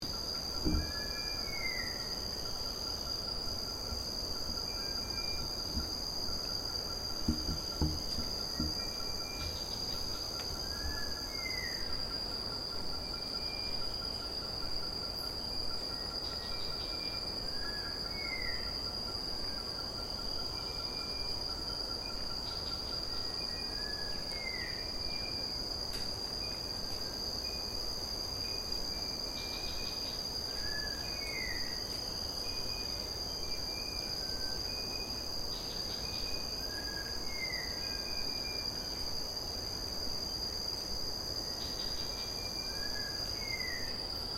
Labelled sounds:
Fire-crested Alethe (Alethe castanea)
- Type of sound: song
- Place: Mbam et Djerem National Park, WCS research station for Chimpanzee studies, main camp, Cameroon
- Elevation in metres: 750
- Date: 2019-03-05 06:30
- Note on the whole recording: Male heard on forest interior near a chimpanzee nest, probably near the ground. Recording distance was 15 meters, maybe